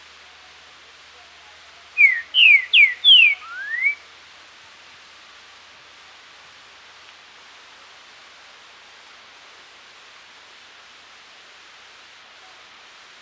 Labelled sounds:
Green-winged Saltator (Saltator similis)
- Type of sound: song